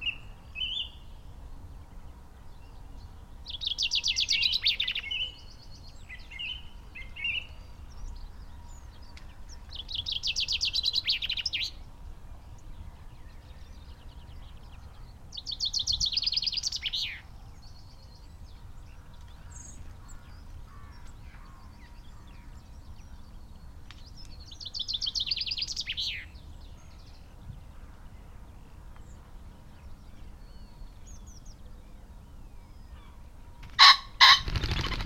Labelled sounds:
Common Chaffinch (Fringilla coelebs)